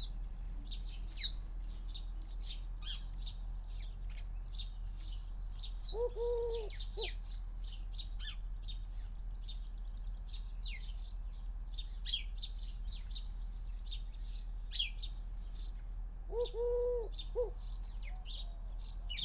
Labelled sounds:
Eurasian Collared Dove (Streptopelia decaocto)